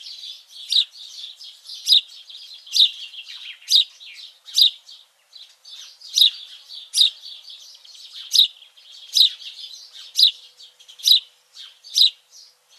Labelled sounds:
House Sparrow (Passer domesticus)